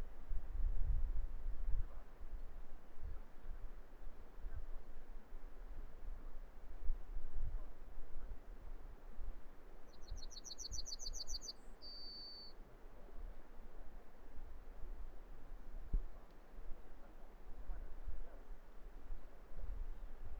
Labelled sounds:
Yellowhammer (Emberiza citrinella)
- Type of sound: song